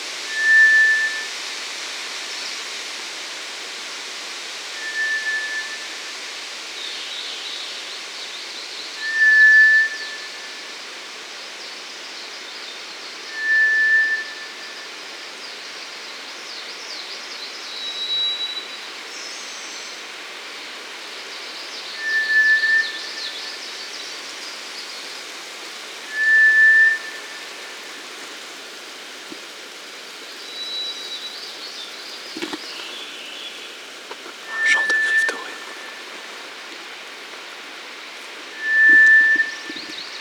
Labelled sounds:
White's Thrush (Zoothera aurea)
- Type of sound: song